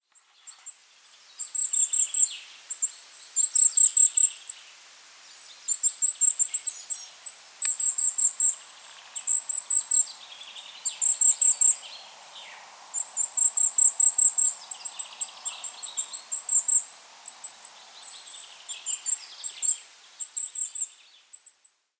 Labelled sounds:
Goldcrest (Regulus regulus)
- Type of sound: call, song
- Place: Vaio dell'Anguilla, Lessinia, Verona, Veneto, Italy
- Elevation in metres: 1000
- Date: 2019-02-17 10:00